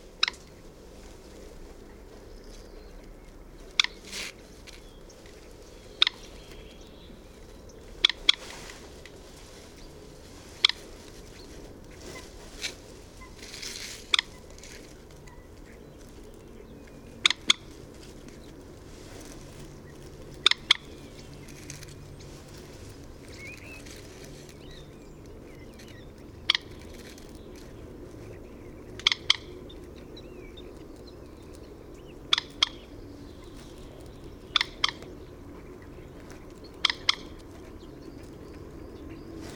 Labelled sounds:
Common Moorhen (Gallinula chloropus)
- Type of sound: alarm call